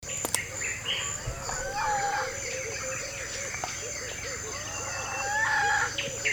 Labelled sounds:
Black Dwarf Hornbill (Horizocerus hartlaubi)
- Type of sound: call
- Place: Odumase Abrafo, Twifo, Central, Ghana
- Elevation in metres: 180
- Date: 2015-12-02 09:00